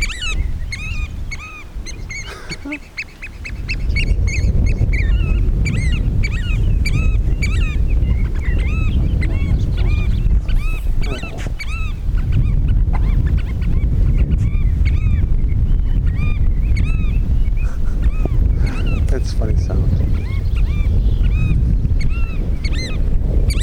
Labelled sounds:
Variable Oystercatcher (Haematopus unicolor)
- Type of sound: it was probably protecting its nest and trying to distract my attention (i haven